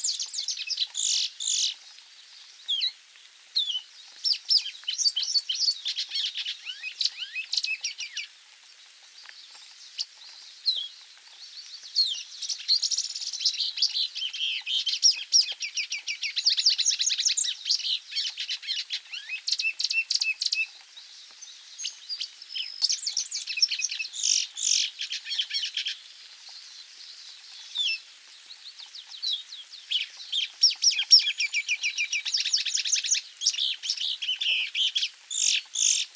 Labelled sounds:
Plumbeous Seedeater (Sporophila plumbea)